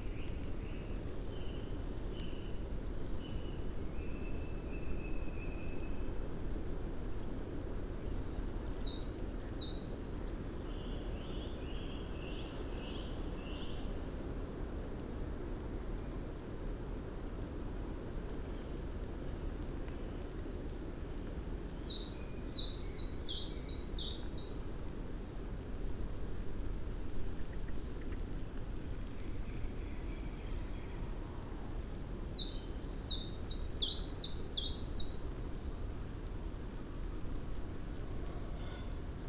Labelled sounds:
Common Chiffchaff (Phylloscopus collybita)
- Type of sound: song